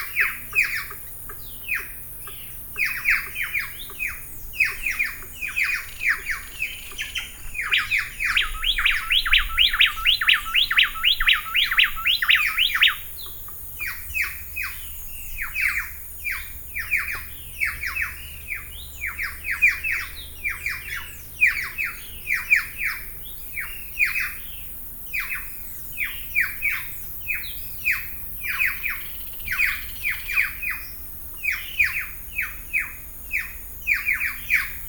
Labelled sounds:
Black-chested Jay (Cyanocorax affinis)
- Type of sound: song